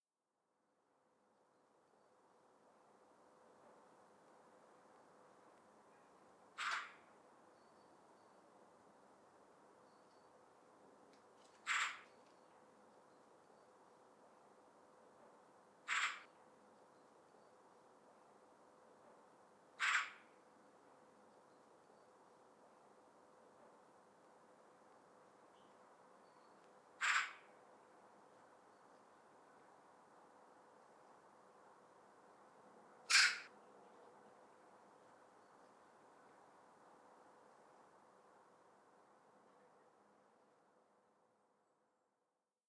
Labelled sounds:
Eurasian Magpie (Pica pica)
- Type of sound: call
- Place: Arnhem, Arnhem, Gelderland, Netherlands
- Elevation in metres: 40
- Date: 2016-10-31 07:31